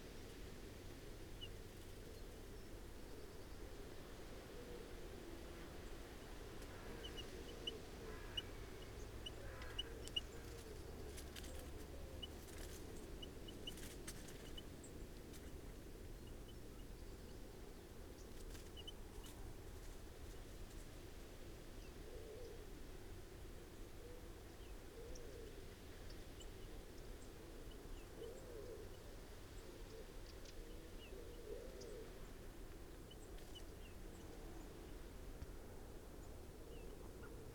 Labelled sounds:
Eurasian Bullfinch (Pyrrhula pyrrhula)
- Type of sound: call